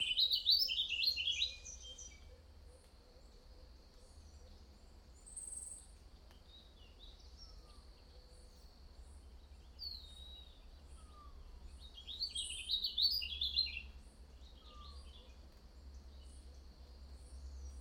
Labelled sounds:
Brown-capped Vireo (Vireo leucophrys)
- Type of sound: song
- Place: Banderilla, Banderilla, Veracruz, Mexico
- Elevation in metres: 1600
- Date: 2021-08-14 08:30
- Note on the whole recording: Two birds singing and moving in the middle of a patch of trees in a forest edge